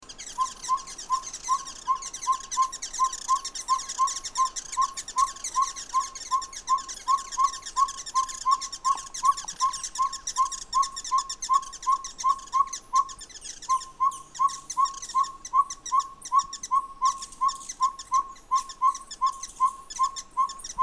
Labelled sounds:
Costa Rican Pygmy Owl (Glaucidium costaricanum)
- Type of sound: song
- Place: Parque Nacional Tapanti, La Esperanza entrance, Cartago, Costa Rica
- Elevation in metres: 2600
- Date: 2011-02-09 07:50